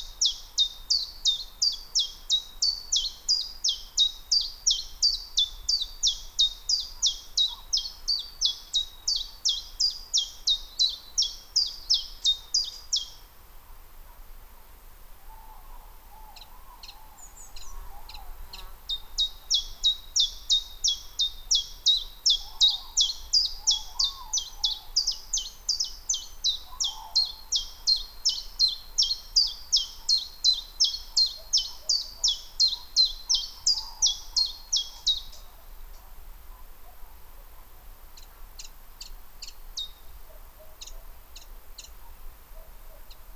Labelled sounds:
Common Chiffchaff (Phylloscopus collybita)
- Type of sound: song